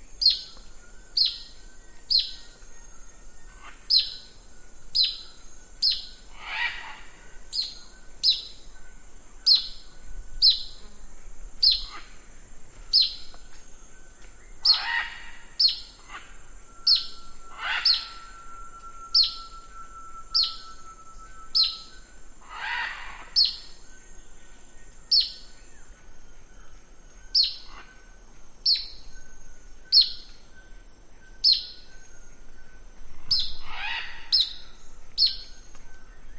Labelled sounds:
Black-faced Antbird (Myrmoborus myotherinus)
- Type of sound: call